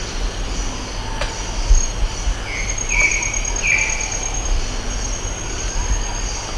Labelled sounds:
Dagua Thrush (Turdus daguae)
- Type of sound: call
- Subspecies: daguae
- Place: Bilsa Research Station, Ecuador
- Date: 2002-09-08 08:45
- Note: Certainty: 99%. Perch height 1 m. Distance to mike: 25 m. single set of calls. Habitat: Evergreen foothill forest. Ref: EC05A101